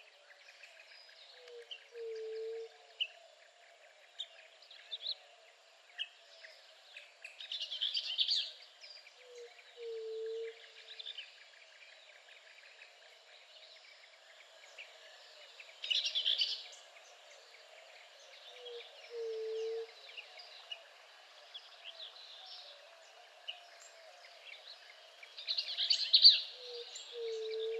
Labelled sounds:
Bell's Vireo (Vireo bellii)
- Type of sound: song